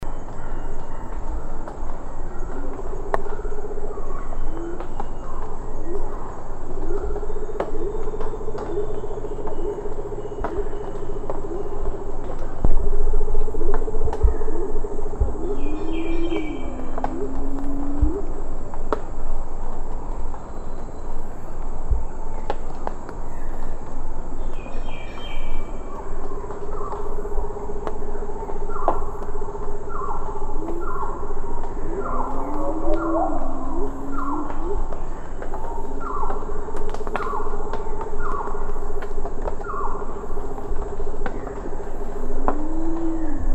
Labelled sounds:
Cinnamon Ground Dove (Gallicolumba rufigula)
- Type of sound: song
- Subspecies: alaris
- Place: Kwatu Lodge (clearing location), Ketu River (Elevala River tributary), Western Province, Papua New Guinea
- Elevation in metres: 40
- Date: 2015-07-25 09:19
- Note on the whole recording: This cut has been filtered to remove the incessant insect noise. Same bird as XC268077